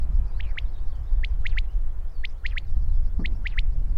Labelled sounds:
Common Quail (Coturnix coturnix)
- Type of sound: song
- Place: Ireland, Wicklow, County Wicklow
- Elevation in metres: 5
- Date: 2019-06-01 06:30
- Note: Bird in long grass. Flushed once by other birders, but settled down and started singing again